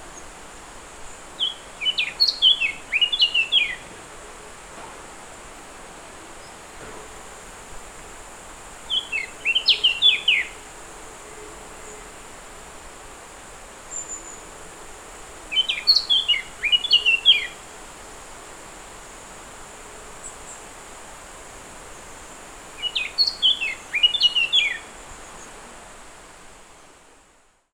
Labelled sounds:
Eurasian Blackcap (Sylvia atricapilla)
- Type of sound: song